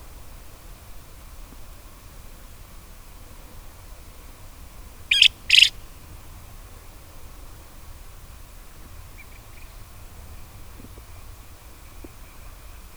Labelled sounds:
Japanese Quail (Coturnix japonica)
- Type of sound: song